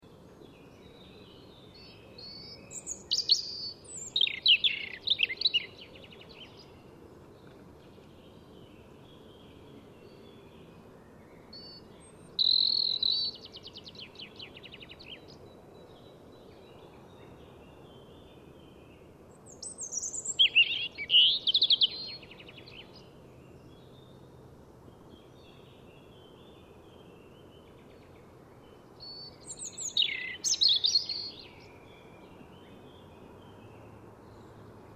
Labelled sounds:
European Robin (Erithacus rubecula)
- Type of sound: song
- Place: Serrat de Muixerigues, El Bruc, Catalunya, Spain
- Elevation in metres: 480
- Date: 2015-06-07 08:15